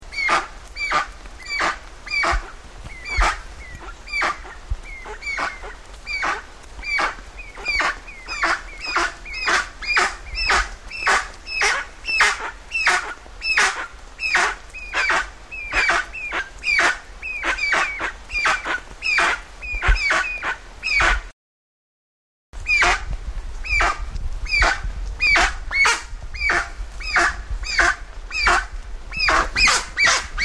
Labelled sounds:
Red-faced Guan (Penelope dabbenei)
- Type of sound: alarm call
- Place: Cerro Campanarios, Chuquisaca, Bolivia
- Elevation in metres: 2000
- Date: 1992-03-22
- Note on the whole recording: A pair. At first perched up in a tree, then flying off, one after the other